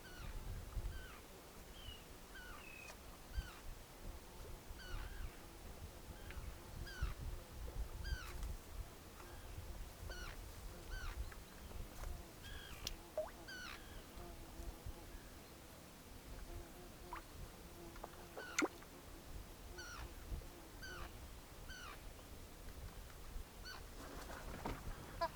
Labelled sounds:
Common Tern (Sterna hirundo)